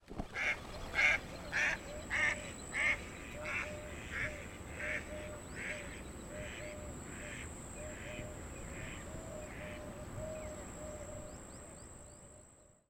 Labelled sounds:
Mallard (Anas platyrhynchos)
- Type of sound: flight call
- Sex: female
- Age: adult
- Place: Lulu Island, Abu Dhabi, United Arab Emirates
- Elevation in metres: 0
- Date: 2021-11-06 07:30
- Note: Flight / alarm calls from female flying up from edge